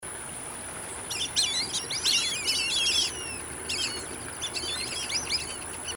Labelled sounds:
Black-bellied Whistling Duck (Dendrocygna autumnalis)
- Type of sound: call
- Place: Piscicola NY, Colombia
- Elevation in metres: 900
- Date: 2021-02-12 13:00